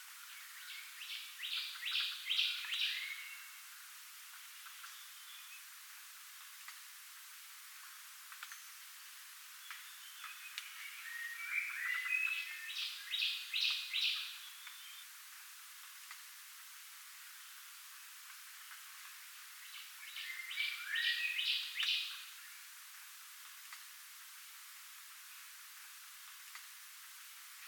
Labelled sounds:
Evergreen Forest Warbler (Bradypterus lopezi)
- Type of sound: song
- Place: Dibililo camp, Mafwemiro forest, Mpwapwa, Dodoma Region, Tanzania
- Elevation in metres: 1972
- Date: 2019-06-04 07:14